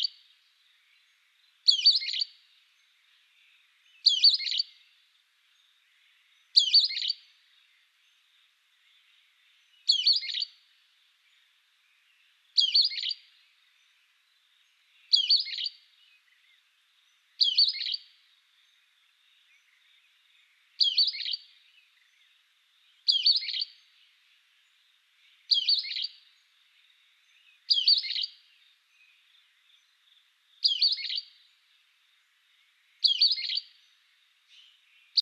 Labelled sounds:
Sulphur-bellied Flycatcher (Myiodynastes luteiventris)
- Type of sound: dawn song